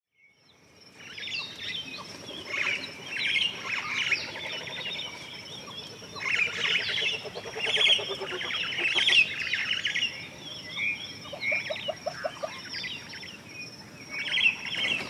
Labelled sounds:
Cape Starling (Lamprotornis nitens)
- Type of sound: call
- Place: Manyeleti Game Reserve, South Africa
- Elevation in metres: 360
- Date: 2023-09-01 07:00